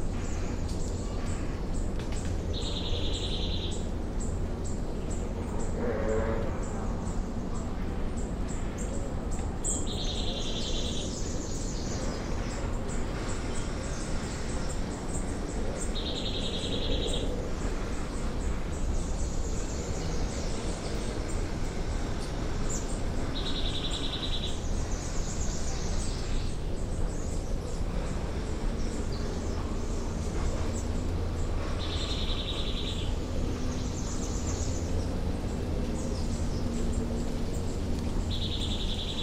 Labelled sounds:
San Andres Vireo (Vireo caribaeus)
- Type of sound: song